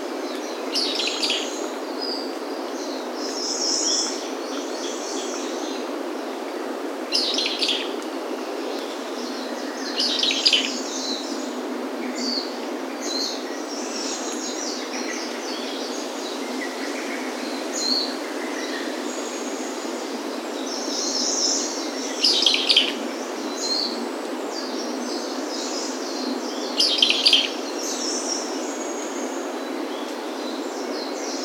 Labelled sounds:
Brown-eared Bulbul (Hypsipetes amaurotis)
- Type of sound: song